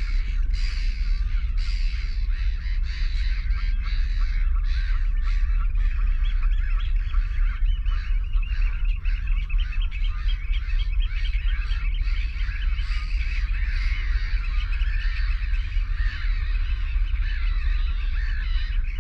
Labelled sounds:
Black-headed Gull (Chroicocephalus ridibundus)
- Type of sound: call